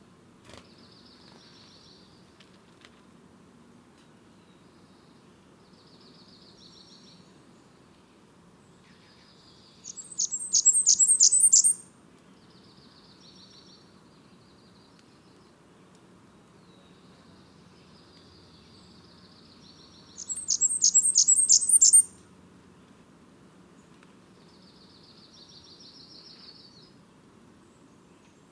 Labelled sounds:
Blackburnian Warbler (Setophaga fusca)
- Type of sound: song